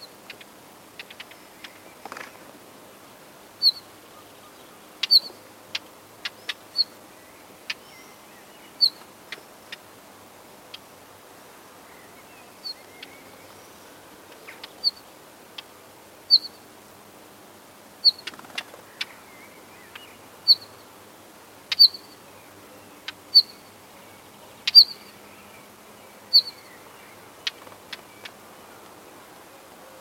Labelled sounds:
Northern Wheatear (Oenanthe oenanthe)
- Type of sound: alarm call